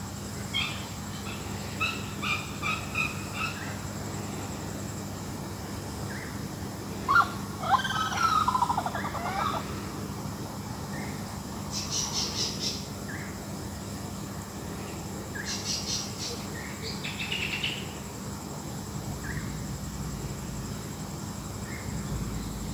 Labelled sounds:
Orange-footed Scrubfowl (Megapodius reinwardt)
- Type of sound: call
- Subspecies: tumulus
- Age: adult
- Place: Charles Darwin University, Darwin Municipality, Northern Territory, Australia
- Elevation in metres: 10
- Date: 2021-04-19 18:56